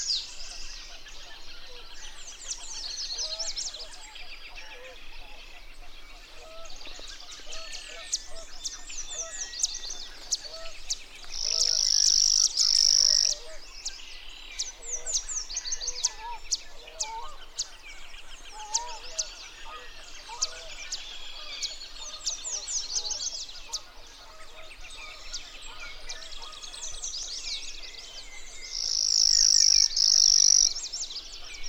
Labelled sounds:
Clay-colored Sparrow (Spizella pallida)
- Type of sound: song